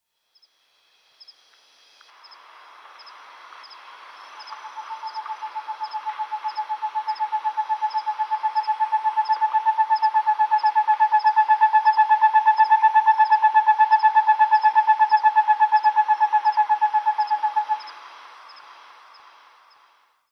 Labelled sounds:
Rufescent Screech Owl (Megascops ingens)
- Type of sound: song
- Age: adult
- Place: Cerro Asunto, Bautista Saavedra, Departamento de La Paz, Bolivia
- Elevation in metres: 1500
- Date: 2021-12-11 19:40